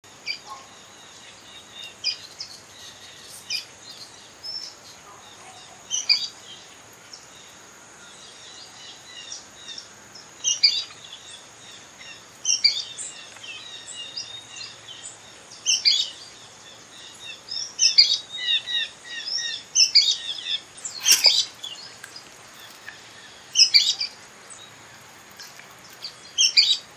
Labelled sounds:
Sooty-fronted Spinetail (Synallaxis frontalis)
- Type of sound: song
- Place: Reserva do Setor Sítio de Recreio Caraíbas-Goiânia, Goiás, Brazil
- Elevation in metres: 750
- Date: 2018-12-06 8:32